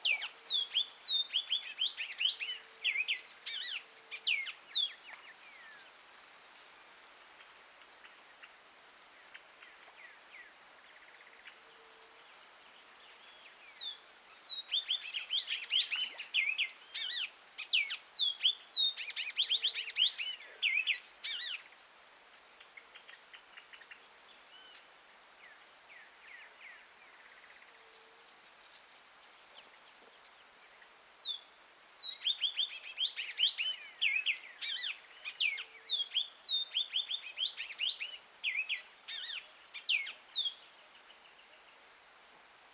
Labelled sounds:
Great-billed Seed Finch (Sporophila maximiliani)
- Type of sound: song